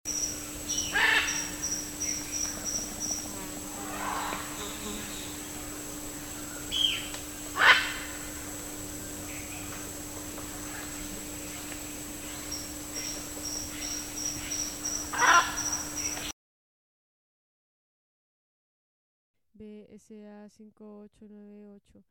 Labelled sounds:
Scarlet Macaw (Ara macao)
- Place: PNN Chiribiquete, cunaré- Amú, Colombia
- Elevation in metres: 350
- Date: 2001-01-02